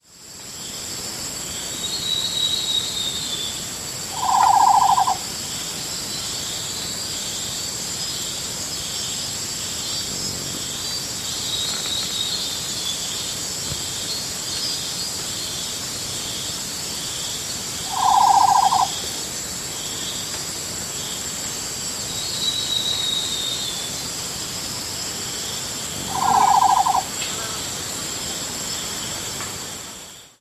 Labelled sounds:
Thrush-like Antpitta (Myrmothera campanisona)
- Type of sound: alarm call
- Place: camp Aya, Trinité Nature Reserve, French Guiana
- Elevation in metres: 150
- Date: 2016-04-17 09:30